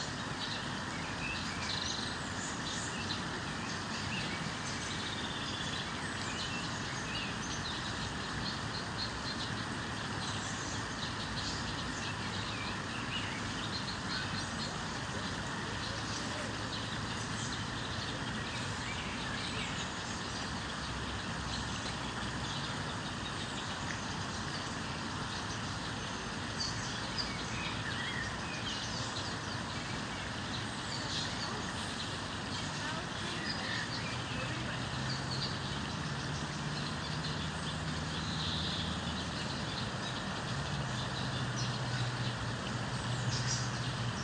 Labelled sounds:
Eurasian Reed Warbler (Acrocephalus scirpaceus)
- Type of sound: song